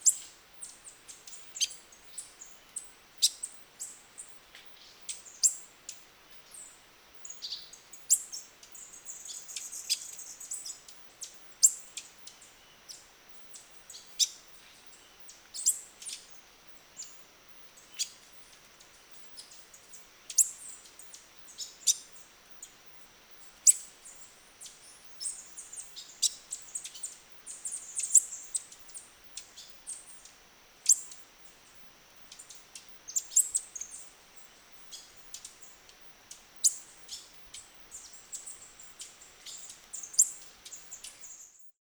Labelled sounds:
Metallic-green Tanager (Tangara labradorides)
- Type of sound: call